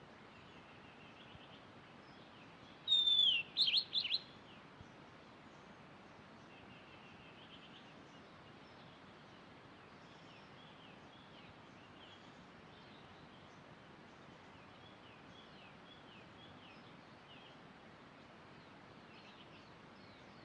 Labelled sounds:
White-throated Wren-Babbler (Napothera pasquieri)